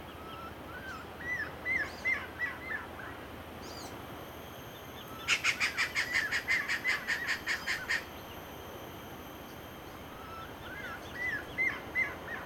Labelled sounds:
Stork-billed Kingfisher (Pelargopsis capensis)